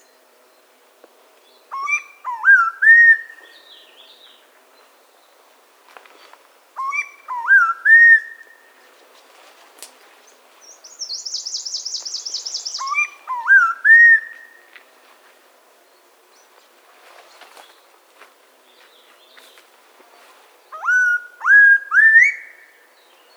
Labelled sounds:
Spotted Laughingthrush (Ianthocincla ocellata)
- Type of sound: song